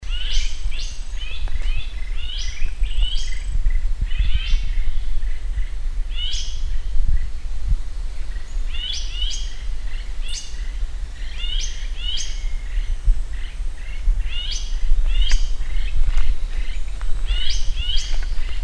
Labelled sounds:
Olive Bulbul (Iole viridescens)
- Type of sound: call
- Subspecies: cinnamomeoventris
- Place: Kaeng Krachan National Park, Tambon Huai Mae Priang, Amphoe Kaeng Krachan, Chang Wat Phetchaburi, Thailand
- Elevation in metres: 950
- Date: 2012-06-13 17:30